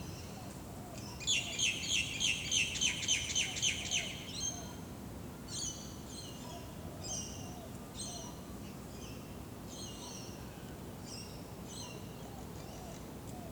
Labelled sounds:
Common Myna (Acridotheres tristis)
- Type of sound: song